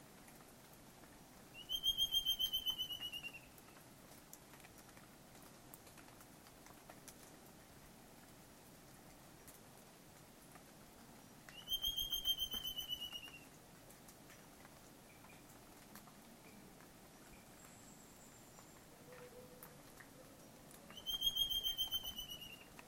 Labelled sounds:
Slaty-crowned Antpitta (Grallaricula nana)
- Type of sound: song
- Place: Reserva Tapichalaca, Zamora-Chinchipe, Ecuador
- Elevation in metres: 2485
- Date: 2011-05-25 08:26
- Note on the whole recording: After playback. Distance to mic. 4m, seen in Chusquea bamboo 1.5m above ground. ee XC101072 for natural song of this indiv prior to playback